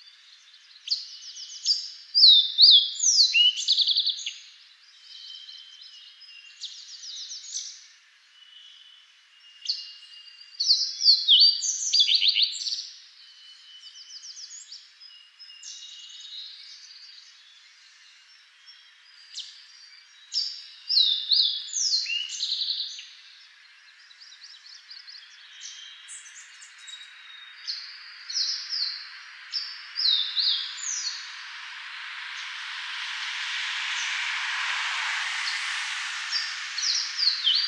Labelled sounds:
Sooty Fox Sparrow (Passerella unalaschcensis)
- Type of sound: song